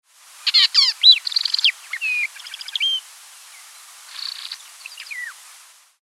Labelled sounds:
Austral Blackbird (Curaeus curaeus)
- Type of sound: song
- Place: PN Lago Puelo, Chubut, Argentina